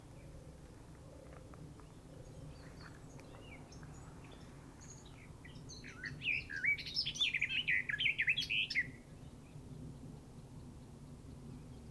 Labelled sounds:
Garden Warbler (Sylvia borin)
- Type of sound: song
- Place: Arrondissement de Poitiers (near Quinçay), Vienne, Nouvelle-Aquitaine, France
- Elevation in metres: 130
- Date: 2011-07-02 07:00